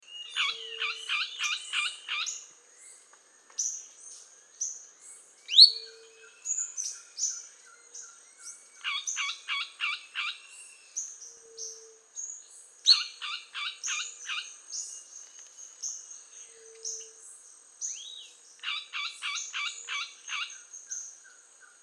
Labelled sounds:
Sulphur-bellied Tyrant-Manakin (Neopelma sulphureiventer)
- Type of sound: call
- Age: adult
- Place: RN Chuchini, Beni Department, Bolivia
- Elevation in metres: 150
- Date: 2021-11-10 09:37
- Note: in response to owl-fuss session and then playback